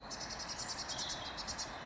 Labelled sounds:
Marsh Tit (Poecile palustris)
- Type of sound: flight call
- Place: Heiligenberg (Heidelberg), Karlsruhe, Baden-Württemberg, Germany
- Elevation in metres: 440
- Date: 2021-03-30 11:55